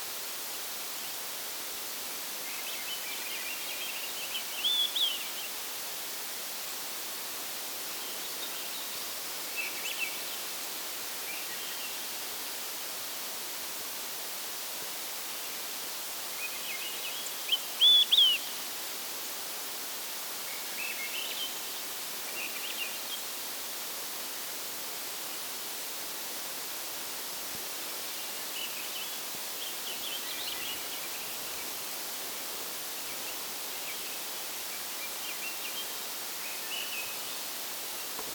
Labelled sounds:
Olive-sided Flycatcher (Contopus cooperi)
- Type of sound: song